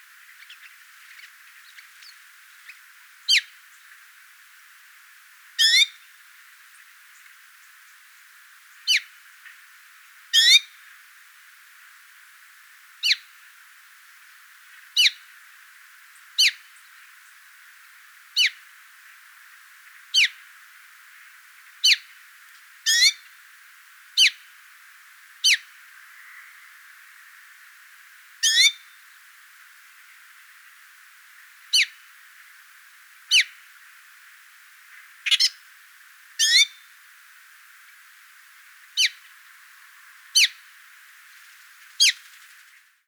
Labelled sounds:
Austral Blackbird (Curaeus curaeus)
- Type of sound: alarm call